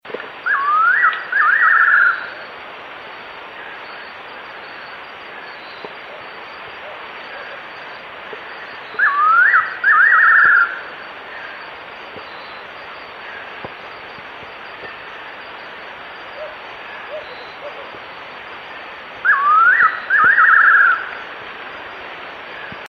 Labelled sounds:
Fiery-necked Nightjar (Caprimulgus pectoralis)
- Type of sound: song
- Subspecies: shelleyi
- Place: Arabuko-Sokoke Forest, Kenya
- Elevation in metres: 30
- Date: 2009-07-02